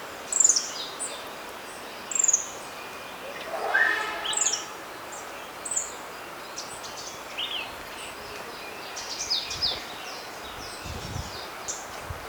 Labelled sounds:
Pale-billed Flowerpecker (Dicaeum erythrorhynchos)
- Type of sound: song
- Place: Victoria Park, Sri Lanka
- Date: 2022-02-26 06:57